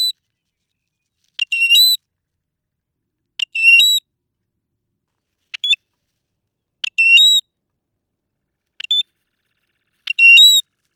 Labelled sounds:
American Golden Plover (Pluvialis dominica)
- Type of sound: call